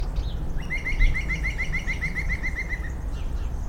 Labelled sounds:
Iberian Green Woodpecker (Picus sharpei)
- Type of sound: call
- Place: El Prat de Llobregat (Delta del Llobregat), Barcelona, Catalunya, Spain
- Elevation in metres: 0
- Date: 2019-03-04 10:00